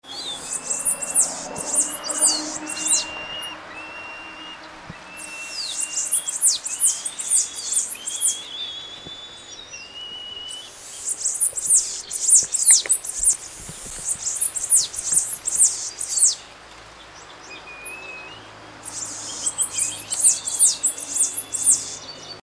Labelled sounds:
Bananaquit (Coereba flaveola)
- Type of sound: song
- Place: Estación Biológica Las Cruces, San Vito de Coto Brus, Puntarenas, Costa Rica
- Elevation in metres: 1100
- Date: 2014-01-22 15:30